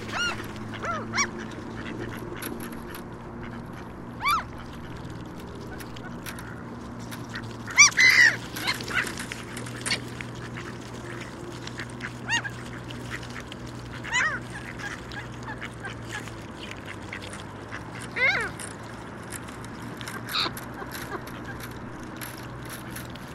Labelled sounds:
Mediterranean Gull (Ichthyaetus melanocephalus)
- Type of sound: call